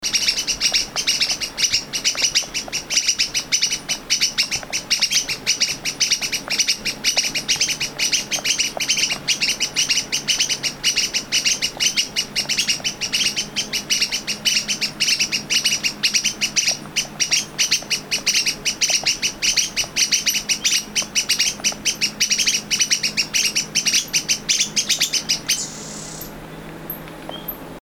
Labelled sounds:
Light-crowned Spinetail (Cranioleuca albiceps)
- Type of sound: call, duet
- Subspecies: discolor
- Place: Corani Aqueduct Road, Cochabamba, Bolivia
- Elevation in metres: 2600
- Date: 2019-02-12 10:30